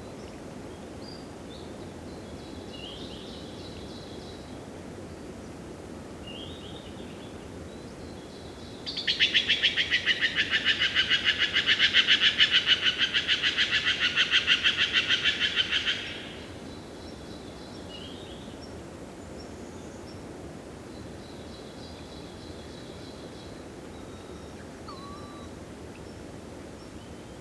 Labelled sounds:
Yellow-billed Blue Magpie (Urocissa flavirostris)
- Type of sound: call